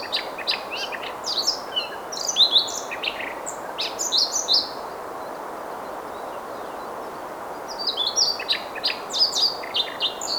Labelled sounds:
Siberian Rubythroat (Calliope calliope)
- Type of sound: song